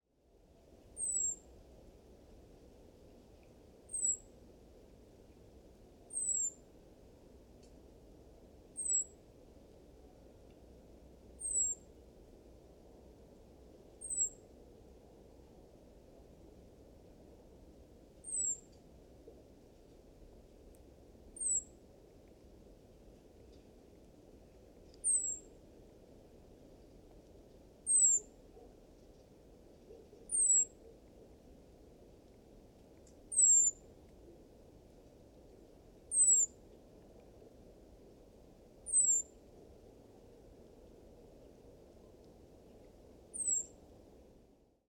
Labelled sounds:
Redwing (Turdus iliacus)
- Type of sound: call
- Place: Arrondissement de Gap (near Chorges), Hautes-Alpes, Provence-Alpes-Côte d'Azur, France
- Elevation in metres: 1100
- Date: 2023-11-29 12:00